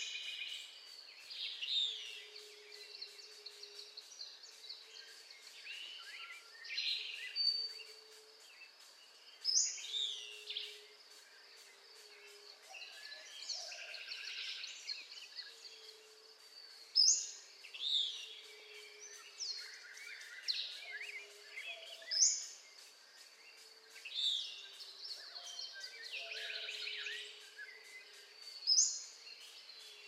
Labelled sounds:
Pacific-slope Flycatcher (Empidonax difficilis)
- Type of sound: call